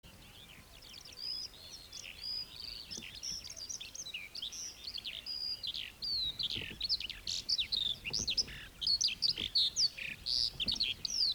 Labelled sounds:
Eurasian Skylark (Alauda arvensis)
- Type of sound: song
- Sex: male
- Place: Sursky District, Ulyanovskaya oblast', Russian Federation
- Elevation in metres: 110
- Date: 2019-05-22 06:00